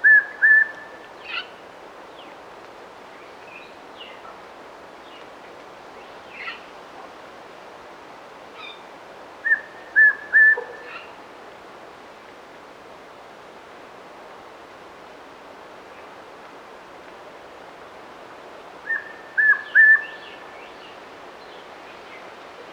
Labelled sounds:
Tawny Antpitta (Grallaria quitensis)
- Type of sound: song